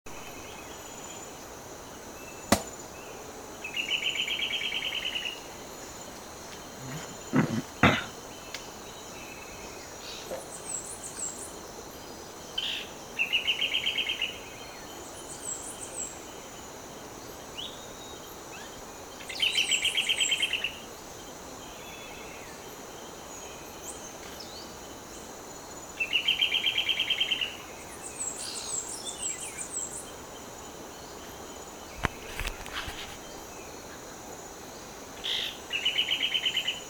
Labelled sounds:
Dusky Antbird (Cercomacroides tyrannina)
- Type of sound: song
- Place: El canon del Rio Claro, Antioquia, Colombia
- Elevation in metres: 300
- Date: 2012-09-07 06:52